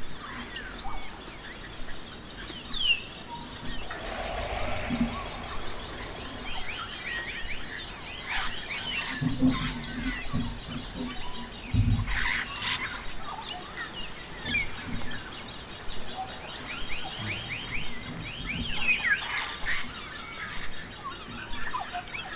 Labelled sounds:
Grey Parrot (Psittacus erithacus)
- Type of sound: song